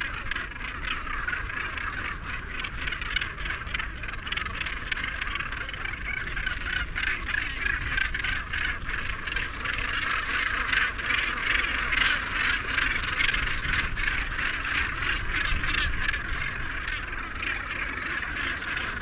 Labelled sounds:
Northern Gannet (Morus bassanus)